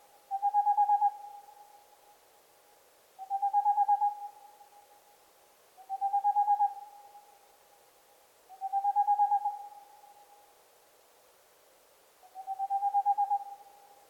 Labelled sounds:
Boreal Owl (Aegolius funereus)
- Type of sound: song